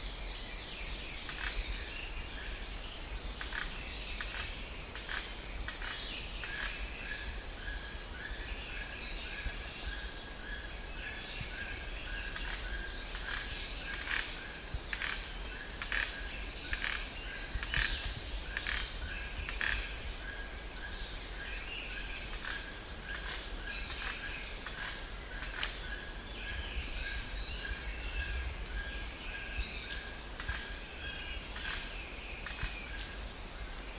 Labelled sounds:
Yellow-eared Toucanet (Selenidera spectabilis)
- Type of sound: song
- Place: La Ceiba Camp, Saslaya NP, BOSAWAS, Nicaragua
- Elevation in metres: 500
- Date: 2015-04-22 06:00